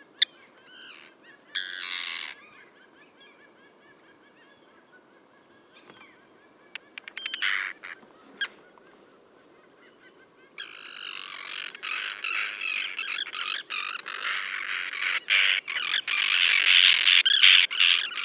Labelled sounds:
Common Tern (Sterna hirundo)